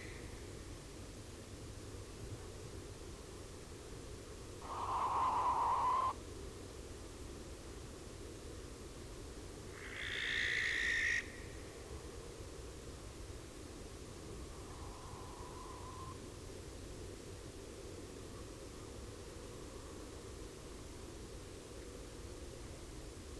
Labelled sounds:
Western Barn Owl (Tyto alba)